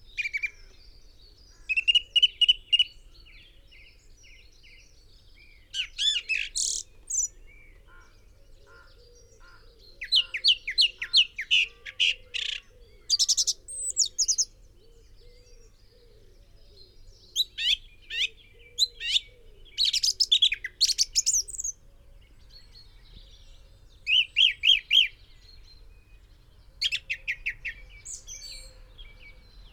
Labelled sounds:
Song Thrush (Turdus philomelos)
- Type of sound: song